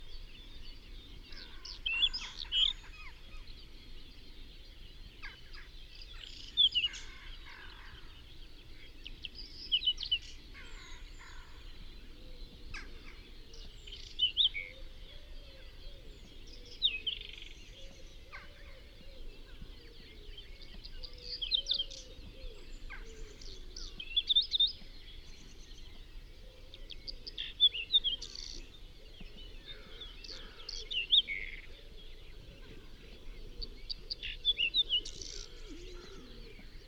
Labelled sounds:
Whinchat (Saxicola rubetra)
- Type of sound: song
- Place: Ale Municipality, Västra Götalands län, Sweden
- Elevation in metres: 60
- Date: 2019-05-22 04:30
- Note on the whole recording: Recorded at long distance in fog, bird seen a little later. Telinga Pro 5W with Stereo DAT mic. No filtering